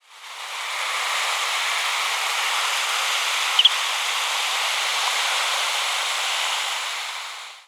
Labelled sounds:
Lesser Sand Plover (Charadrius mongolus)
- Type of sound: alarm call, call
- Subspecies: pamirensis
- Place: Suwadi Al Batha, Al Batinah North Governorate, Oman
- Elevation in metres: 0
- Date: 2022-06-06 07:30